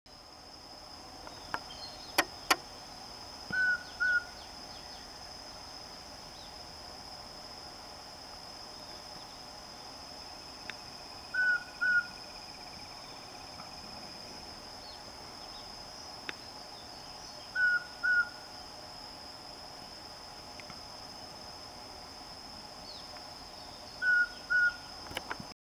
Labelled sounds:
East Brazilian Pygmy Owl (Glaucidium minutissimum)
- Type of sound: song
- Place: Fragmento florestal 1, Brazil
- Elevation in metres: 500
- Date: 2019-01-09 07:00